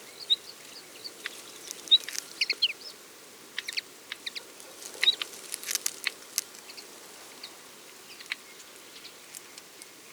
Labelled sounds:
Bluethroat (Luscinia svecica)
- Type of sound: alarm call, call, huit and tak calls
- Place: Les Fosses, Deux-Sèvres, Nouvelle-Aquitaine, France
- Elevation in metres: 60
- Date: 2019-05-05 09:00